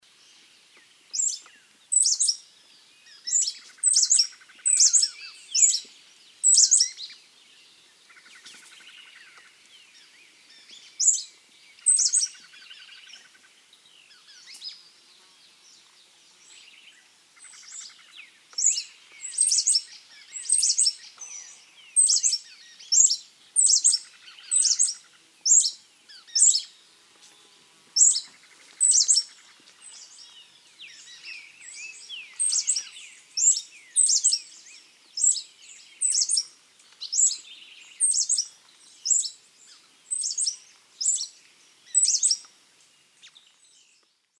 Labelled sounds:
Broad-tipped Hermit (Anopetia gounellei)
- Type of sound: song
- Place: Palmeiras, Chapada Diamantina, Bahia., Brazil
- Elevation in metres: 800
- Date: 2001-11-21 05:33
- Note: Rio Preto. Low down in bushy caatinga vegetation